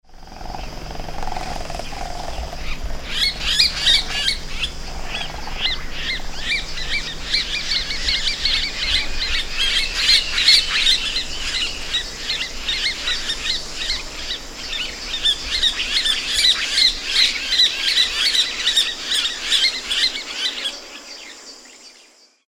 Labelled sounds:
Yellow-fronted Woodpecker (Melanerpes flavifrons)
- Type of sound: call
- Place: Estancia Golondrina, Canindeyu, Paraguay
- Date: 2000-10-08